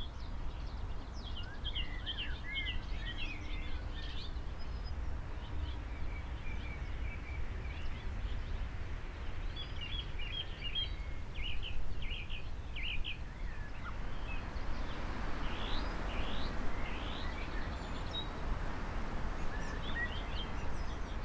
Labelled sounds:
Common Blackbird (Turdus merula)